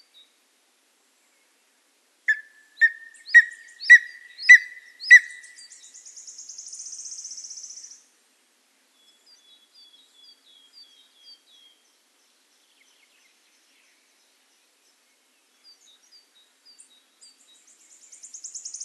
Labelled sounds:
Greater Spotted Eagle (Clanga clanga)
- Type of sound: call